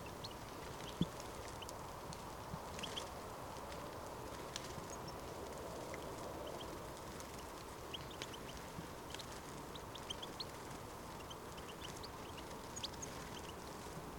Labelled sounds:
European Goldfinch (Carduelis carduelis)
- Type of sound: call